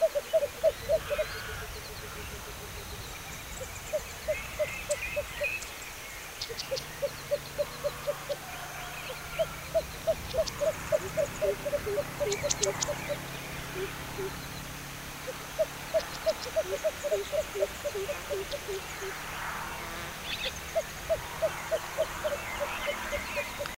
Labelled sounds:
Malagasy Coucal (Centropus toulou)